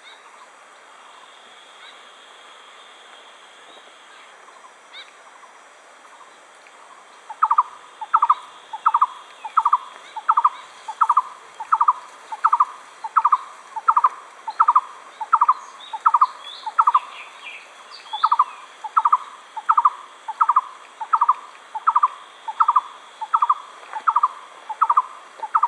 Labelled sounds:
Blue-throated Barbet (Psilopogon asiaticus)
- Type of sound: song